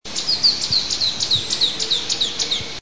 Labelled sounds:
Orange-bellied Antwren (Terenura sicki)
- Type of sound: song
- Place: Timbaúba, Timbaúba, Pernambuco, Brazil
- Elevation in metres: 110
- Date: 2009-03-19 05:00